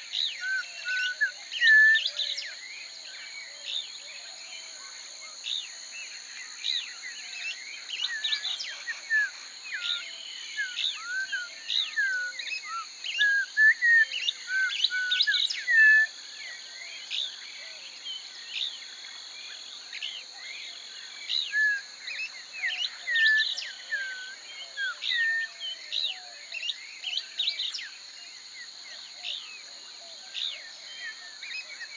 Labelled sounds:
Audubon's Oriole (Icterus graduacauda)